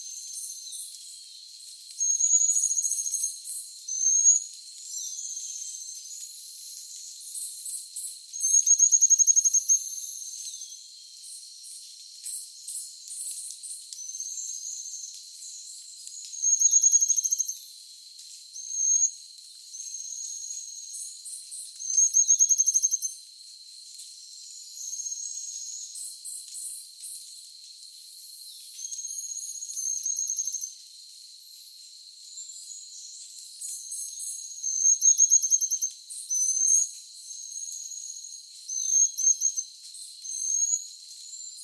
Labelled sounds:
Moustached Puffbird (Malacoptila mystacalis)
- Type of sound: call
- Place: RNA Arrierito Antioqueño, Anorí, Antioquia, Colombia
- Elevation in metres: 1800
- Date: 2017-01-05 06:30